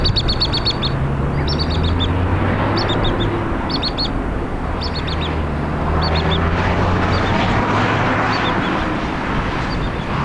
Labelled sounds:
Ibisbill (Ibidorhyncha struthersii)
- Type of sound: flight call
- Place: Yushu, Qinghai, China
- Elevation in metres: 4000
- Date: 2013-06-15 16:00
- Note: Approx. location, stream along road between Nangqian and Yushu